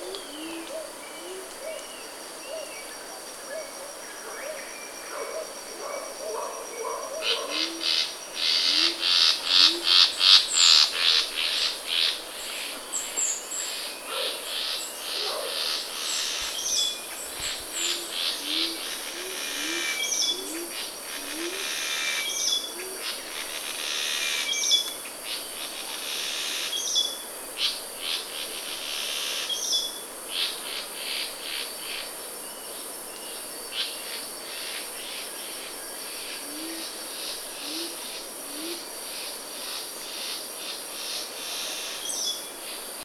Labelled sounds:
Solomons Monarch (Symposiachrus barbatus)
- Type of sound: call